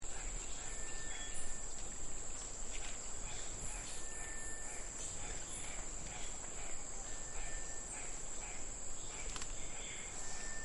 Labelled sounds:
Cinereous Tinamou (Crypturellus cinereus)
- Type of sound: song
- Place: Manu Learning Center, Madre de Dios, Peru
- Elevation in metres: 500
- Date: 2011-06-05 12:27
- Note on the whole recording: somewhat distant bird, but signal improves slightly through duration of recording